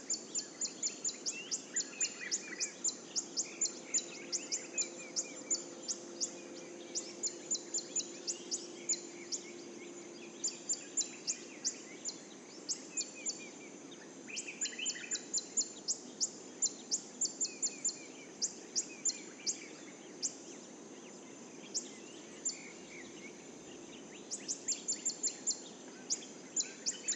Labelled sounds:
Van Hasselt's Sunbird (Leptocoma brasiliana)
- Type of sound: song